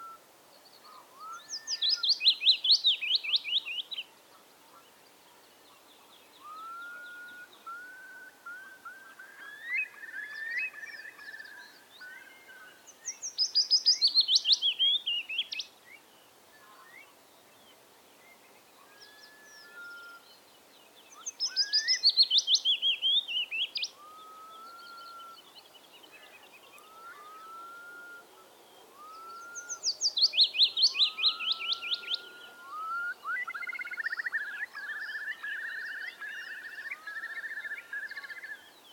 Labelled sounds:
Willow Warbler (Phylloscopus trochilus)
- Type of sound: song
- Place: Kalmthout, Antwerpen, Vlaanderen, Belgium
- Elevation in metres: 20
- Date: 2020-04-07 00:00